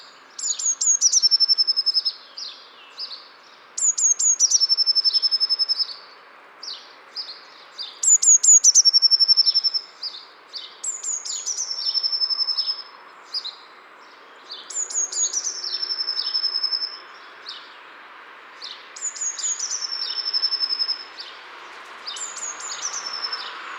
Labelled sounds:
Eurasian Blue Tit (Cyanistes caeruleus)
- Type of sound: song
- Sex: male
- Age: adult
- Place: Great Britain (near Saint Mellons), Cardiff, Wales, United Kingdom
- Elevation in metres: 10
- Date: 2023-01-02 08:33
- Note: HPF at 1000 6db to cutback on traffic noise